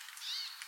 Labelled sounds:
Brambling (Fringilla montifringilla)
- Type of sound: call
- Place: Ostholstein (near Ahrensbök), Schleswig-Holstein, Germany
- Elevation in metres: 60
- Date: 2018-11-08 08:16
- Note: used highpass filter, single bird in the morning on top of a beech-tree